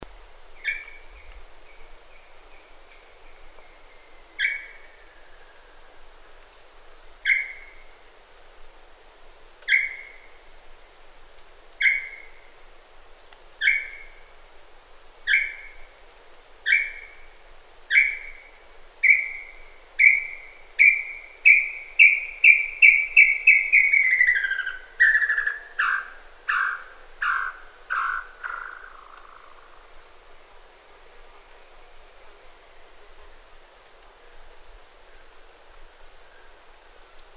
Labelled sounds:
Small-billed Tinamou (Crypturellus parvirostris)
- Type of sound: canto
- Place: Área 3 - Consultoria Terracal, Guadalupe-PI, Piauí, Brazil
- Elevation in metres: 180
- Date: 2015-03-16 05:45
- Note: remarks:Gravação PERFEITA de N. maculatus; habitat:Cerrado/Caatinga; recorder:Sony PCM-M10; microphone:Sennheiser ME-066; volume setting:5.; weather:Ensolarado